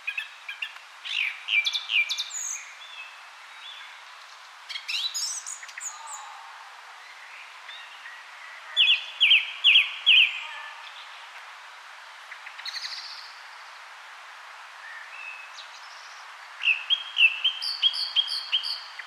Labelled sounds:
Song Thrush (Turdus philomelos)
- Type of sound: song